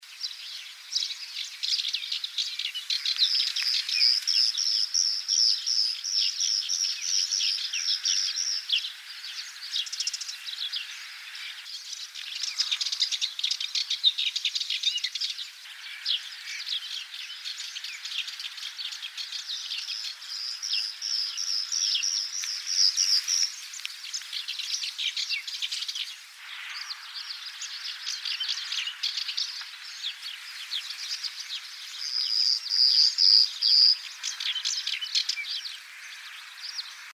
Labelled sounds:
Cyprus Wheatear (Oenanthe cypriaca)
- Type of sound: song
- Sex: male
- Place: Pissouri, Limassol, Cyprus
- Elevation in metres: 30
- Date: 2022-04-20 08:00